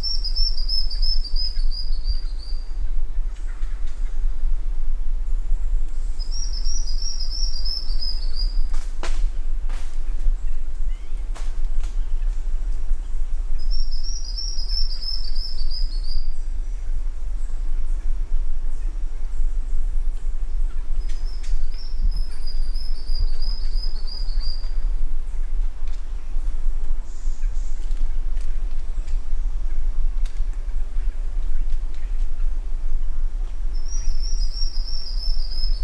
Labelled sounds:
White-bibbed Antbird (Myrmoderus loricatus)
- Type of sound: song